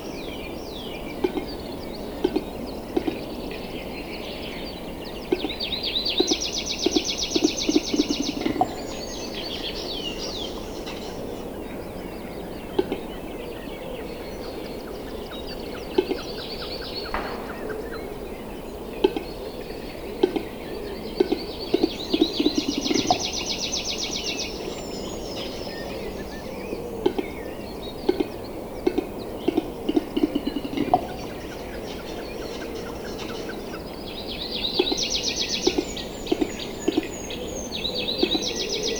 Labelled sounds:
Western Capercaillie (Tetrao urogallus)